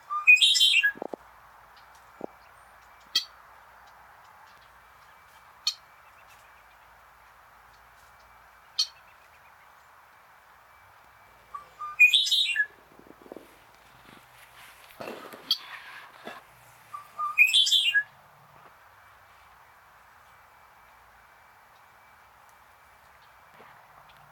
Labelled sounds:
Red-winged Blackbird (Agelaius phoeniceus)
- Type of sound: song